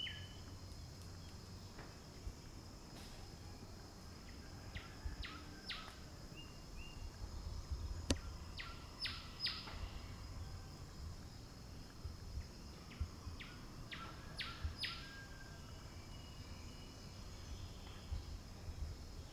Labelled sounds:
Rusty-breasted Whistler (Pachycephala fulvotincta)
- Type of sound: song